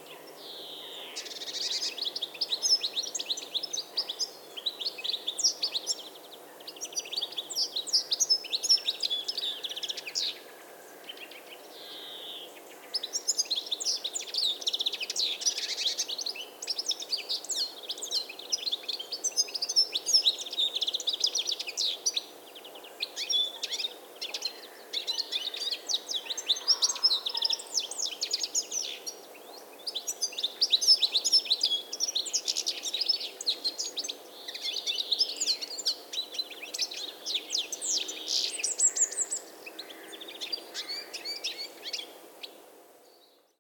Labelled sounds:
European Goldfinch (Carduelis carduelis)
- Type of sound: song